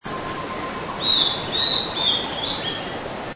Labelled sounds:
Southern Antpipit (Corythopis delalandi)
- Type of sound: song
- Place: Sendero Macuco, Parque Nacional Iguazú, Misiones, Argentina
- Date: 2005-11-06